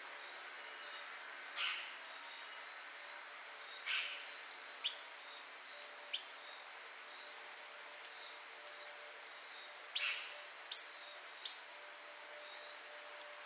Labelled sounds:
Yellow-olive Flatbill (Tolmomyias sulphurescens)
- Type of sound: song